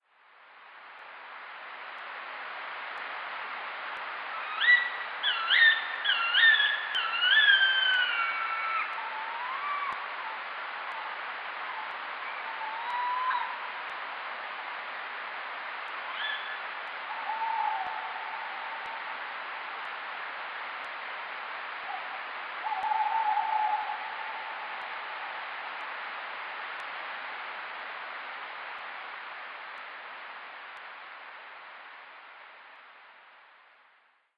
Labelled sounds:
Tawny Owl (Strix aluco)
- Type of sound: call, song
- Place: Vence (Chartreuse), France
- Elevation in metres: 750
- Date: 2009-10-03 04:20